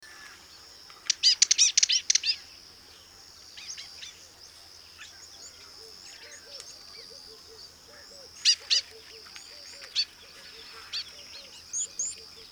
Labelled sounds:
Abyssinian Waxbill (Estrilda ochrogaster)
- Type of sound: call
- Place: Gibe Gorge, Ethiopia
- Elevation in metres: 1600
- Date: 2015-01-12 07:40
- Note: calls from the same birds as in XC277846